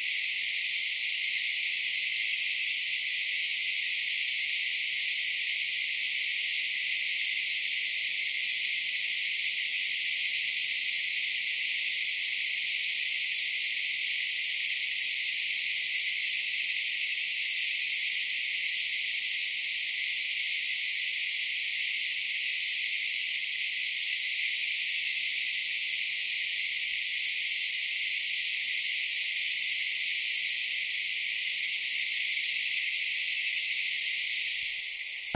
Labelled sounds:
Green-tailed Goldenthroat (Polytmus theresiae)
- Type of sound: song